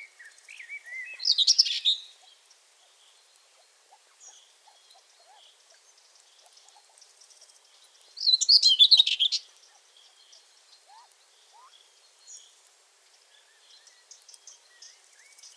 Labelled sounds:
Common Whitethroat (Curruca communis)
- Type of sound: song